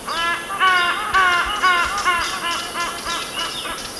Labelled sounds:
Silvery-cheeked Hornbill (Bycanistes brevis)
- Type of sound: call
- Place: Vikongwa camp and general area, Ndundulu, Udzungwa Mts, Tanzania
- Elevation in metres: 1540
- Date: 2018-11-04 13:02